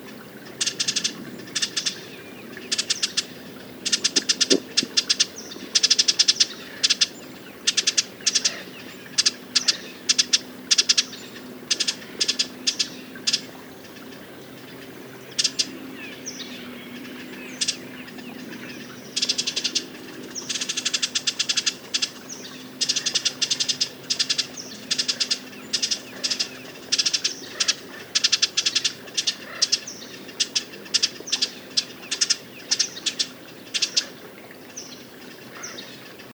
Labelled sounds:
Ruby-crowned Kinglet (Corthylio calendula)
- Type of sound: call